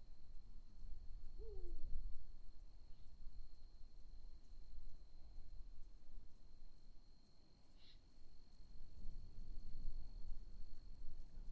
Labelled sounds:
Pharaoh Eagle-Owl (Bubo ascalaphus)